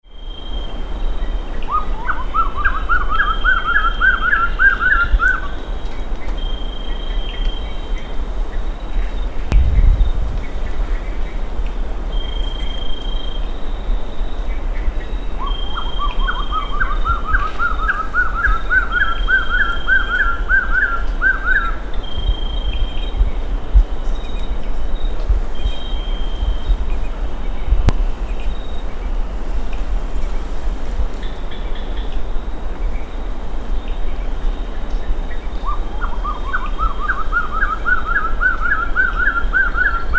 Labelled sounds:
Lyre-tailed Nightjar (Uropsalis lyra)
- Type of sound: song
- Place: Rocotal, Manu Road, Cusco, Peru
- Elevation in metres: 1800
- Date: 2008-09-15 18:00